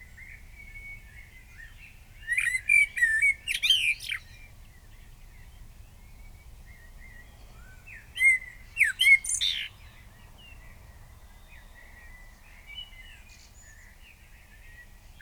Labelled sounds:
Common Blackbird (Turdus merula)
- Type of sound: song